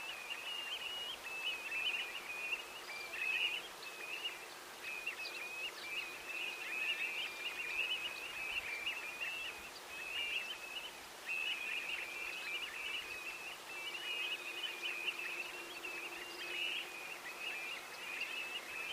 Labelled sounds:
Common Ringed Plover (Charadrius hiaticula)